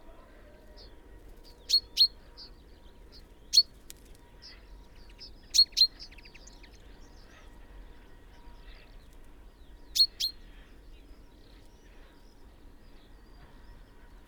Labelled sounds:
Common Chaffinch (Fringilla coelebs)
- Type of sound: call